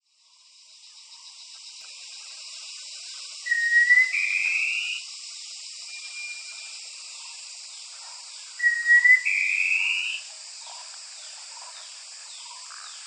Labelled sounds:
Marbled Wren-Babbler (Turdinus marmoratus)
- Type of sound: duet
- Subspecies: grandior
- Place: The Gap, Selangor, Malaysia
- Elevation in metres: 850
- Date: 2023-05-11 08:30